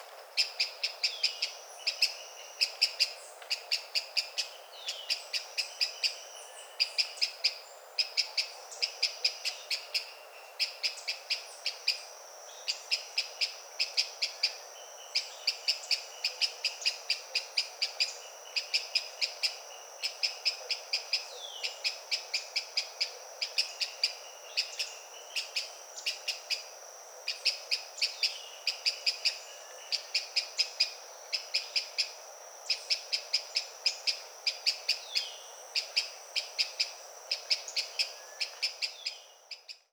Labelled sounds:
Buff-fronted Foliage-gleaner (Dendroma rufa)
- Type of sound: alarm call
- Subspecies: riveti
- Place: Pichincha: ridge between Río Mindo and Río Nambillo, 3 km SE Mindo, Ecuador
- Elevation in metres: 1600
- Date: 2023-01-19 11:00
- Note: Aggitated calls in presence of a Collared Forest-Falcon